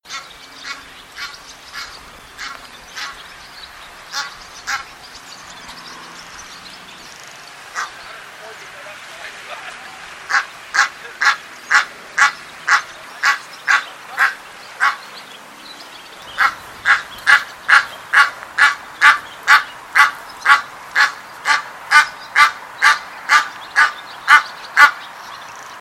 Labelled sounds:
Egyptian Goose (Alopochen aegyptiaca)
- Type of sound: alarm call
- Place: Rendsburg-Eckernförde (near Breiholz), Schleswig-Holstein, Germany
- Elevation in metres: 10
- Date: 2018-08-05 07:00
- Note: Recorded with my ZOOM H5 Handyrecorder. Audacity High Pass Filter applied At Breiholz ferry in the Kiel Canal, a family of Egyptian Gooses are feeding on sea weed while one of the parents is on guard. When I approach the "guard" gives an alarm call and goes down to the rest of the family and they swim away. Picture 1 One parent on guard while the rest is feeding Picture 2 The family is feeding Picture 3 Young Egyptian Gooses feeding Picture 4 The whole family swims away